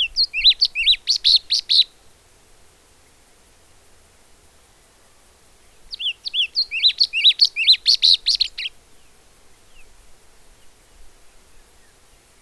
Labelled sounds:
Plumbeous Seedeater (Sporophila plumbea)